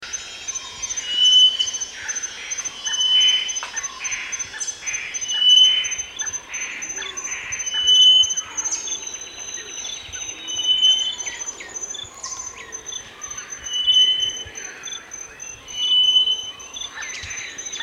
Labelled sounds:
Tawny-crowned Greenlet (Tunchiornis ochraceiceps)
- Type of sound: song
- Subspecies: rubrifrons
- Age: adult
- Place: Parauapebas, State of Pará, Brazil
- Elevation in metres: 700
- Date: 2020-10-20 06:30